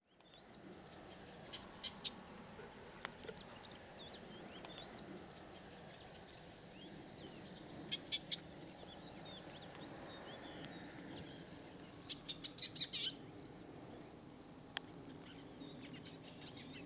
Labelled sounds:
Western Olivaceous Warbler (Iduna opaca)
- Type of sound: call, song
- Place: Bajo Guadalquivir (near Los Chapatales), Sevilla, Andalucía, Spain
- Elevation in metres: 0
- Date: 2023-06-16 09:30